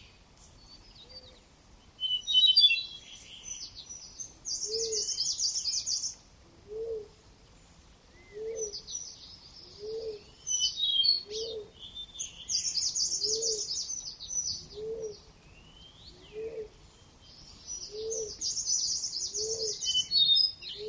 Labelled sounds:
White-tailed Robin (Myiomela leucura)
- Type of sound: call